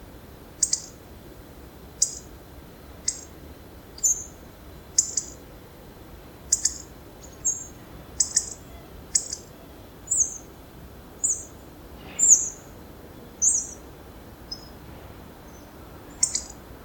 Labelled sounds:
Hawfinch (Coccothraustes coccothraustes)
- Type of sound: song
- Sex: male
- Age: adult
- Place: Târgu Mureș, Municipiul Târgu - Mureș, Județul Mureș, Romania
- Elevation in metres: 320
- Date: 2022-03-24 06:35